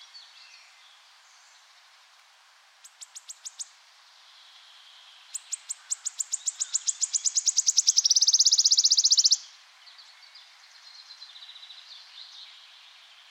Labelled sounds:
Wood Warbler (Phylloscopus sibilatrix)
- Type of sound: song